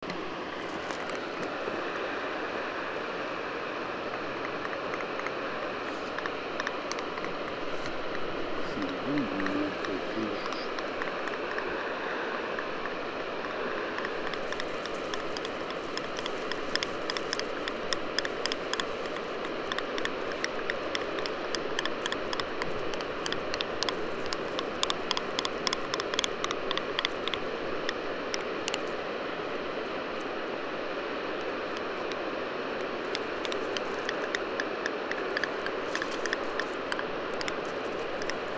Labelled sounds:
Rock Ptarmigan (Lagopus muta)
- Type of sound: call
- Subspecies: hyperborea
- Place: Longyearbyen, Svalbard, Norway
- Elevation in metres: 20
- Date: 2007-07-02